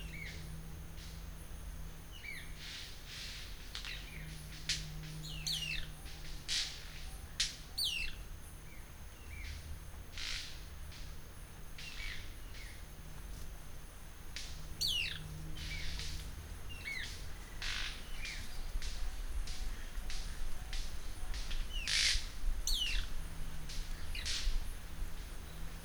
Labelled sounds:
Golden-collared Manakin (Manacus vitellinus)